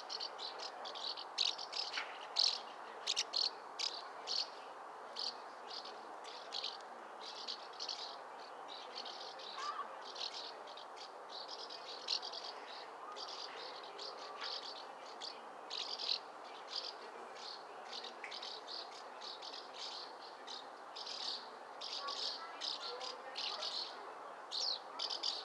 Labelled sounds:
Common House Martin (Delichon urbicum)
- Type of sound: flight call